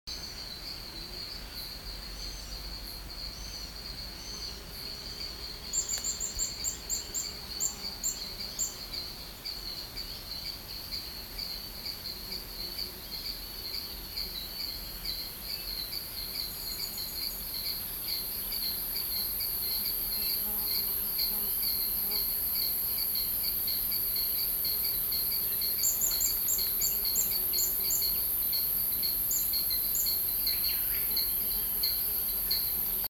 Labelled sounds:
Common Sunbird-Asity (Neodrepanis coruscans)
- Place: Vohiparara Section, Ranomafana National Park, Madagascar
- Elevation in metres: 1100
- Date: 2021-01-13 09:15
- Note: Recorded with an iPhone 6s